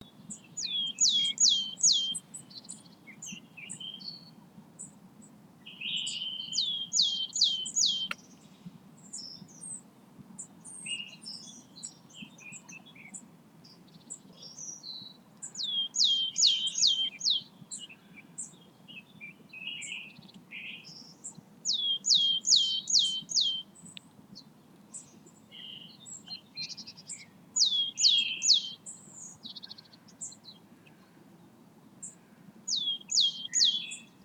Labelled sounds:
Willow Tit (Poecile montanus)
- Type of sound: song
- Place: Brandenburg (near Spreenhagen), Brandenburg, Germany
- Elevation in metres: 40
- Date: 2017-07-16 06:33